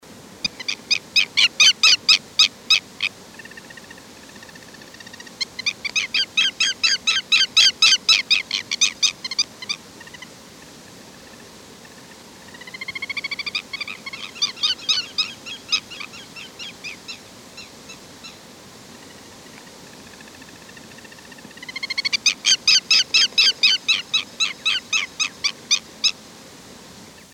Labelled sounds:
Andean Lapwing (Vanellus resplendens)
- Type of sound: call
- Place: Cotopaxi: Laguna de Limpiopungo, Ecuador
- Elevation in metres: 3850
- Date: 1983-10-10